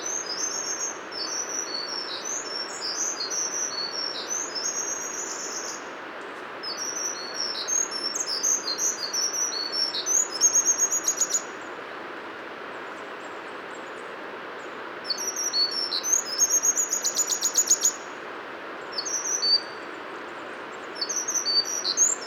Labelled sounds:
Plumbeous Water Redstart (Phoenicurus fuliginosus)
- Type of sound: song